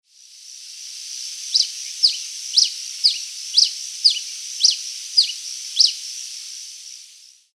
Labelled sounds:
Red Pileated Finch (Coryphospingus cucullatus)
- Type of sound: song
- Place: Fazenda das Araras, Ruta Transpantaneira, Pocone, Mato Grosso, Brazil
- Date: 1993-01-20